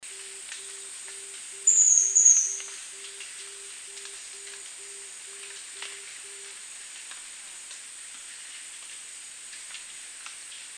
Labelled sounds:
New Georgia Dwarf Kingfisher (Ceyx collectoris)
- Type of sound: flight call
- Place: near Hambere, Kolombangara, New Georgia Group, Western Province, Solomon Islands
- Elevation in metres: 20
- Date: 2015-09-08 08:33